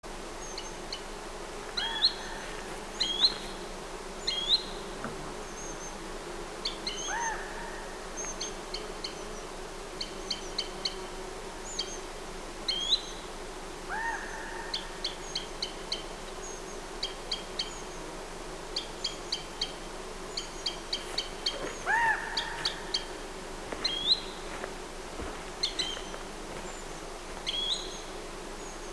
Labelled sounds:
Green Sandpiper (Tringa ochropus)
- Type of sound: alarm call
- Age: adult
- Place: Khonuu, Momskiy Natsional'nyy Ulus, Respublika Sakha (Yakutiya), Russian Federation
- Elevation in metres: 200
- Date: 2021-07-23 09:30